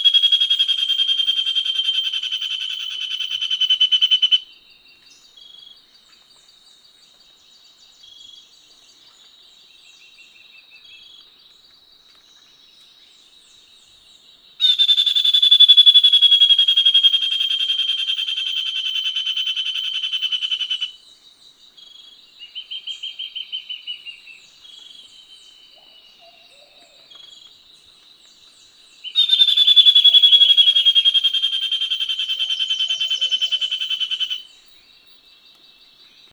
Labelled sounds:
Wing-banded Wren (Microcerculus bambla)
- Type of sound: song??